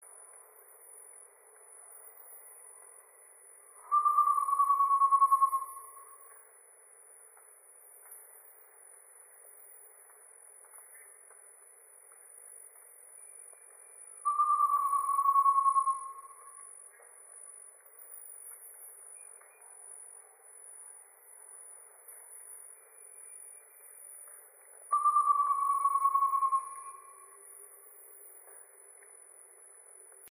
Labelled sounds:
Amazonian Pygmy Owl (Glaucidium hardyi)
- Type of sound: song
- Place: Manaus, Amazonas, Brazil
- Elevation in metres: 130
- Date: 2012-11-13 23:00